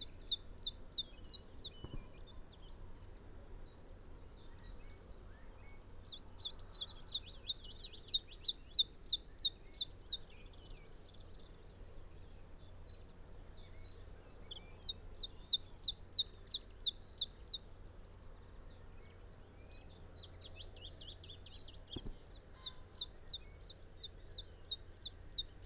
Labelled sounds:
Common Chiffchaff (Phylloscopus collybita)
- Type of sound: song